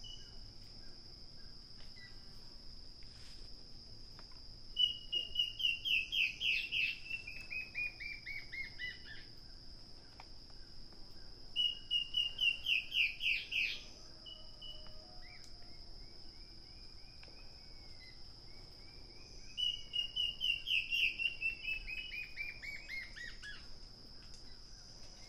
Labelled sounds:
Imeri Warbling Antbird (Hypocnemis flavescens)
- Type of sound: song